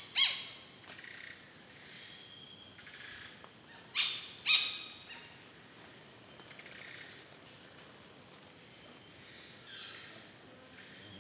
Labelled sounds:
Black-necked Red Cotinga (Phoenicircus nigricollis)